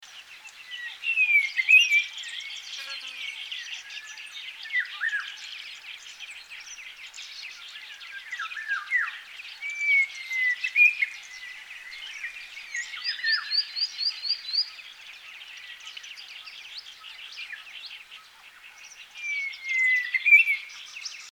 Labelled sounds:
Miombo Rock Thrush (Monticola angolensis)
- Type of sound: song
- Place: Dzalanyama Forest Reserve, Lilongwe, Central Region, Malawi
- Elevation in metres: 1200
- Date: 2023-09-26